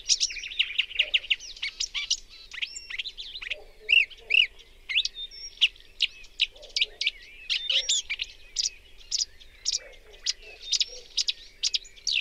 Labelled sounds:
Marsh Warbler (Acrocephalus palustris)
- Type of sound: song